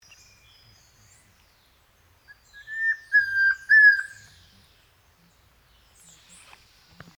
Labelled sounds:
Chestnut-crowned Antpitta (Grallaria ruficapilla)
- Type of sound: song
- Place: Manaure, Cesar, Colombia
- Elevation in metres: 2300
- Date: 2019-10-25 08:30
- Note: About 10m away in cloud forest